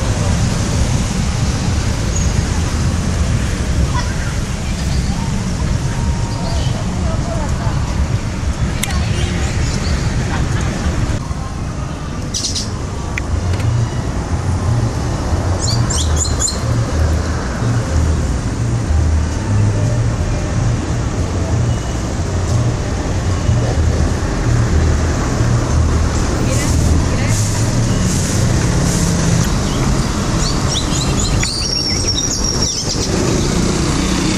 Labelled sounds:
Carib Grackle (Quiscalus lugubris)
- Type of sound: song